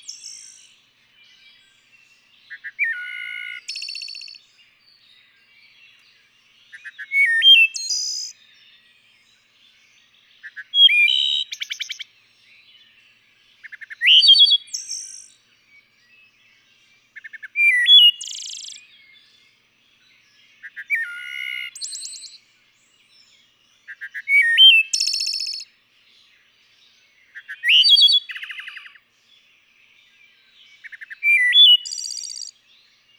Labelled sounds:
Wood Thrush (Hylocichla mustelina)
- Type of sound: dawn song